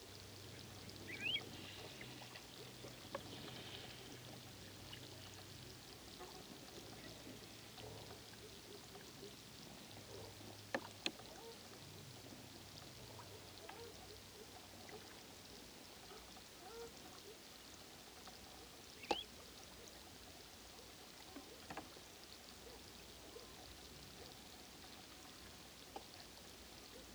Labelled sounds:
Pacific Golden Plover (Pluvialis fulva)
- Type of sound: nocturnal flight call